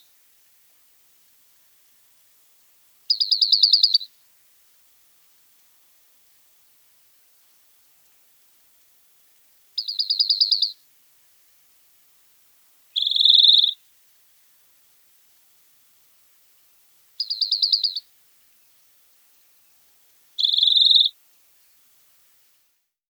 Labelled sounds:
Rock Wren (Salpinctes obsoletus)
- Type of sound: song